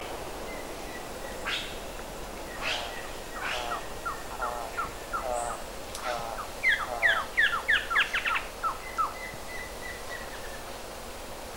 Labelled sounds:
Spot-billed Toucanet (Selenidera maculirostris)
- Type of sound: song
- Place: Itatiaia National Park, Rio de Janeiro, Brazil
- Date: 2004-07-29 08:30
- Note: ID certainty 100%. (Archiv. tape 326 side B track 4 seq. A)